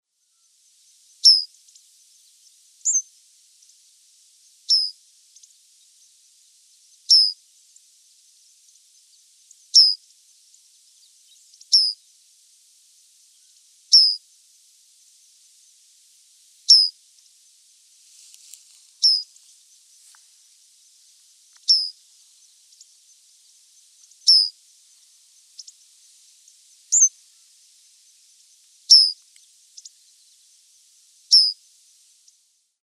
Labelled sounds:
White-browed Blackbird (Leistes superciliaris)
- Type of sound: song
- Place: Arroyo Saladillo, 25 de Mayo, Buenos Aires, Argentina
- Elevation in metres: 25
- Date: 2006-02-17